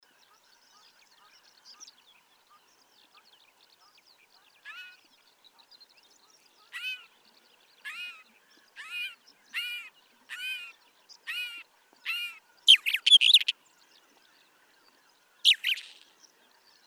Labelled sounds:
Isabelline Wheatear (Oenanthe isabellina)
- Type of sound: song
- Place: Telmen Nuur, Mongolia
- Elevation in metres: 2170
- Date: 2013-05-26 06:16